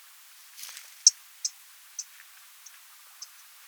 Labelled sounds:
MacGillivray's Warbler (Geothlypis tolmiei)
- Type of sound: alarm call, flight call
- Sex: male
- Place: Topolobampo, Ahome, Sinaloa, Mexico
- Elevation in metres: 40
- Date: 2020-04-14 08:00
- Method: field recording, in the hand
- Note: micrófono parabólico MA1Len 13" en Tascam DR-40X